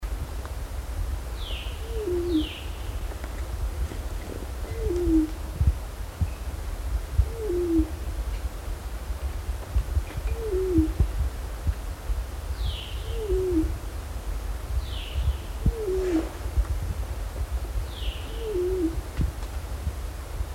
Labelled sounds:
White-throated Quail-Dove (Zentrygon frenata)
- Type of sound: song
- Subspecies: bourcieri
- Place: Zamora-Chinchipe: Ventanilla-Christopher Parson trail, Reserva Tapichalaca, Ecuador
- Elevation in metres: 2650
- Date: 2006-03-22 10:50